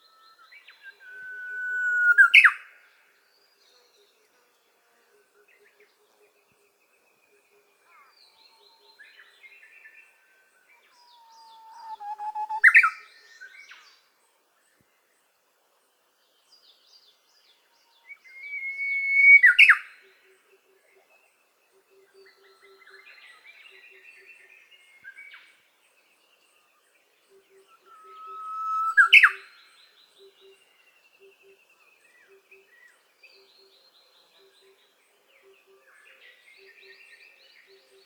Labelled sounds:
Japanese Bush Warbler (Horornis diphone)
- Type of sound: song